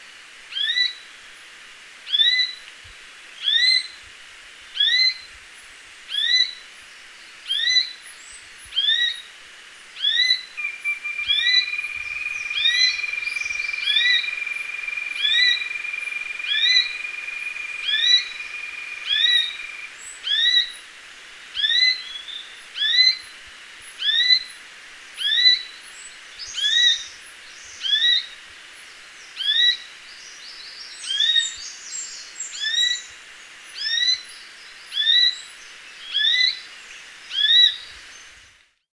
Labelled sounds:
Rufous Spinetail (Synallaxis unirufa)
- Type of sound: call